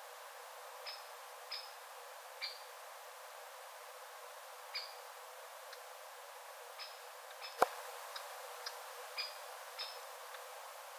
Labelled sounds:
Great Spotted Woodpecker (Dendrocopos major)
- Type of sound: alarm call